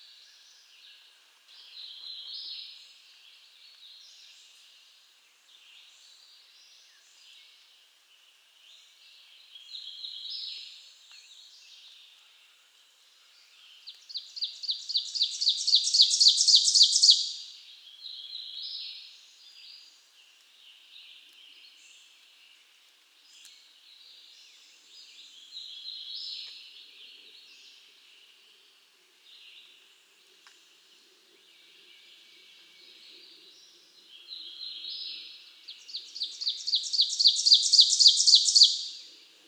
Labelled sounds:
Ovenbird (Seiurus aurocapilla)
- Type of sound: song